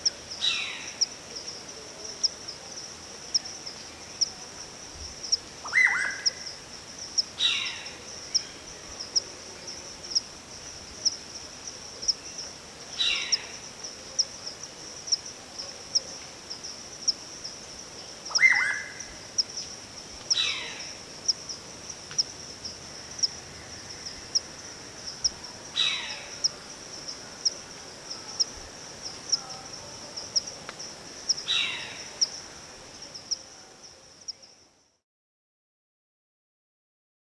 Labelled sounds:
Bar-bellied Pitta (Hydrornis elliotii)
- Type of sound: song